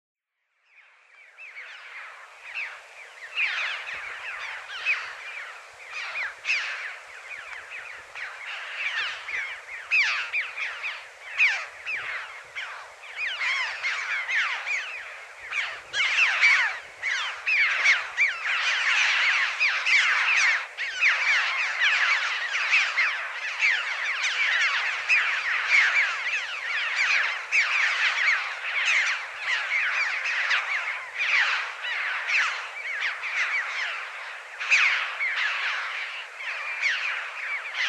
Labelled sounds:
Red-billed Chough (Pyrrhocorax pyrrhocorax)
- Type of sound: call
- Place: Isla de la Palma, Santa Cruz de Tenerife, Canarias, Spain
- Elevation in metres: 850
- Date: 2012-12-11 12:00